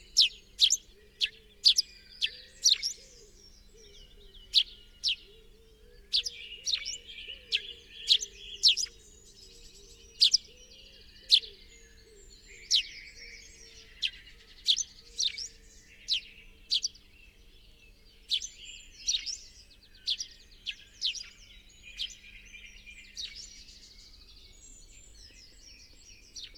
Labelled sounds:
Eurasian Tree Sparrow (Passer montanus)
- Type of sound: call